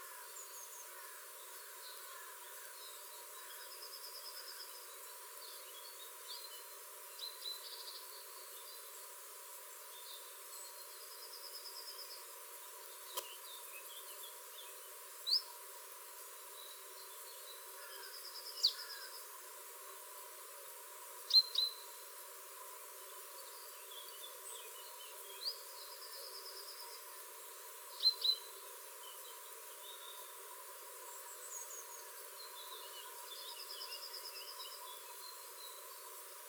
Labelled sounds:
Great Tit (Parus major)
- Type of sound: call
- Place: Bobingen / Schwettinger -in Bayern, Germany
- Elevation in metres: 516
- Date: 2018-07-19
- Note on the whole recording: at a little heath with trees and bushes ...recorded with a cheap chinese audio-spystick, that was fastened there, at a chain-link fence of a afforest area, ....20 cm above ground ... "...so at this place are quite loud to hear various grasshoppers : ...mainly e.g.: upland green grasshopper [Tettigonia cantans] -- & : meadow grasshopper [Pseudochorthippus parallelus, syn.: Chorthippus parallelus] .. -sound was trapped- .. for 3 days --Wednesday 18.07. - Saturday 21.07.2018 -- place: (( KUSApoleWOIDsanktuAT037 )) . -....(( SANKTU-Hege!! )) date/time now: > ... {{starts at Wednesday 18.07.2018 at late evening}} ...till noon Thursday 19.07.2018 the analyze of these birds, so isn't shure...cause all NOT SEEN ! here: background noise can be some times: traffic noise & plane & rodent & rattl of the fence . ... all birds of this timer-session ---heath 07.2018--- see here . ... hearing the sound: in this id you can use headspeakers .... regulate volume not too loud .... ... plus my former recordings at this place - heath -are here